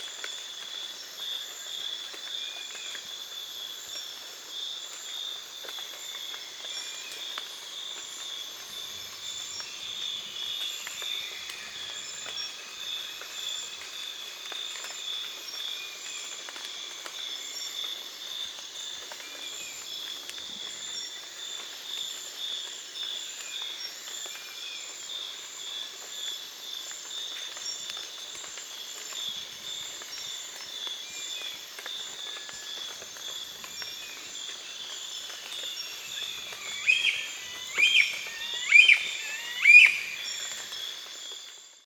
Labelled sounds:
Uniform Woodcreeper (Hylexetastes uniformis)
- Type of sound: call, song
- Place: Borba, Amazonas, Brazil
- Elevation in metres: 30
- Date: 2004-08-16 05:46